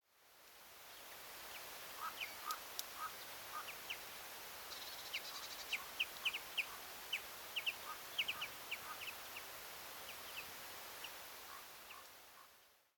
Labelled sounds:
Common Chaffinch (Fringilla coelebs)
- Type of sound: flight call
- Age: adult
- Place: Valle del Guadiato (near Villaviciosa de Córdoba), Córdoba, Andalucía, Spain
- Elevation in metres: 320
- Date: 2023-12-22
- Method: in the hand